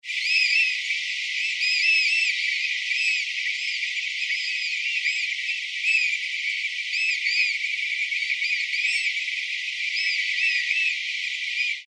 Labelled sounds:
American Oystercatcher (Haematopus palliatus)
- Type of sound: call
- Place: Quintero (near Concón), Valparaiso, Valparaíso, Chile
- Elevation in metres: 10
- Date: 2019-10-12 16:00